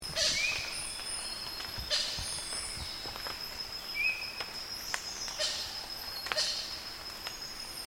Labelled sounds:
Mindanao Hornbill (Penelopides affinis)
- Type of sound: call
- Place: Mindanao; Zamboanga, Pasonanca Watershed Reserve, Cabonegro, Philippines
- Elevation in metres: 630
- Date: 2009-12-11